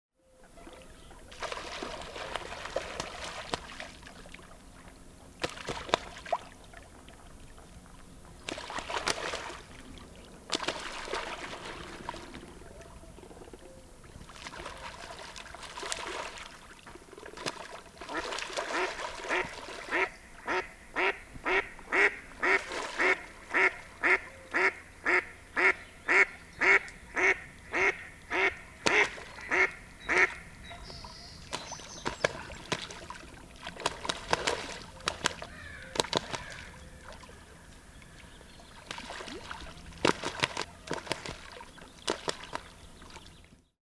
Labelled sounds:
Mallard (Anas platyrhynchos)
- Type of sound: call
- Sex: female
- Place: El Monte Rd, Lakeside, San Diego Co, California, United States
- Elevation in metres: 170
- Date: 2020-03-02 08:19
- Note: pair of males circling close while splashing wings, female called from over 15 meters away